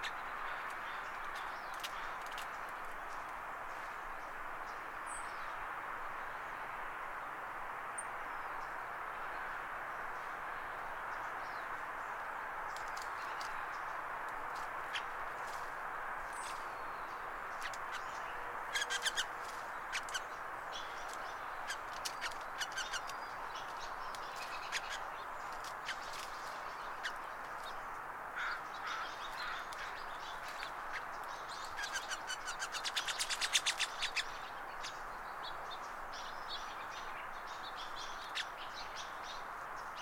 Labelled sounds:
Sooty Fox Sparrow (Passerella unalaschcensis)